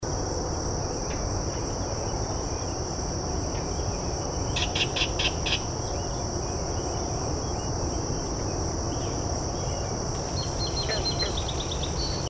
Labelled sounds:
Least Bittern (Ixobrychus exilis)
- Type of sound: call
- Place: Whitemarsh Township (near Fort Washington), Montgomery County, Pennsylvania, United States
- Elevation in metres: 100
- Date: 2019-08-12 05:55
- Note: rack rack rack